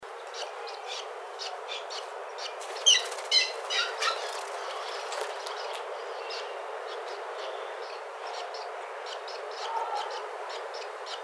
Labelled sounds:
Chestnut-collared Swallow (Petrochelidon rufocollaris)
- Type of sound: begging, alarm
- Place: Lambayeque, Lambayeque dept., Peru
- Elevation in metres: 20
- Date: 2010-06-16 16:30
- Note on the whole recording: Adults visiting nesting colony, bringing food to nearly-fledged young. This was within town, so there is traffic noise. Nests were on underside of derelict building roof